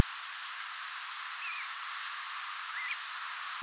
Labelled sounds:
Common Ringed Plover (Charadrius hiaticula)
- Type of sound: flight call
- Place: Maarn, Utrechtse Heuvelrug, Utrecht, Netherlands
- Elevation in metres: 10
- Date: 2018-09-13 00:30